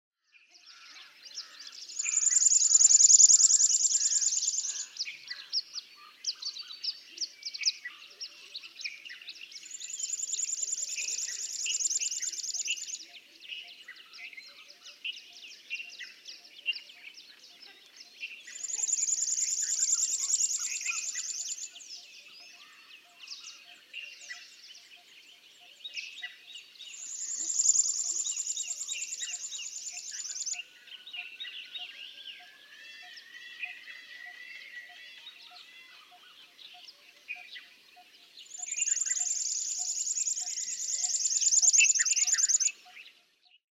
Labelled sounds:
Jerdon's Bush Lark (Mirafra affinis)